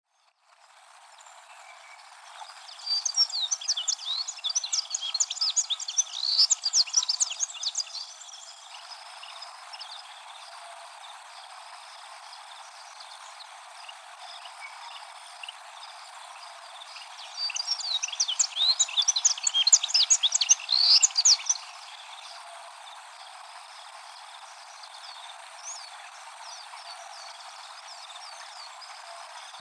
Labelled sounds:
Southern Citril (Crithagra hyposticta)
- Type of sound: song
- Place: Amani Mountain Reserve, Tanga, Tanzania
- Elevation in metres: 1600
- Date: 2011-11-05 10:20
- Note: Many individuals seen in open woodland, some perching in evergreen trees